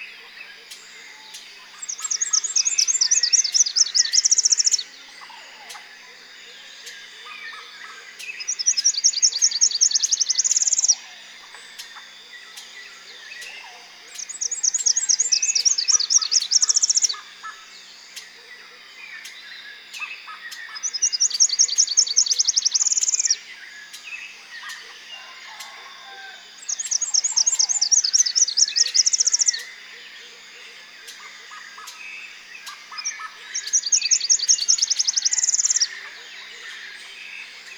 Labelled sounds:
Tropical Parula (Setophaga pitiayumi)
- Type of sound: song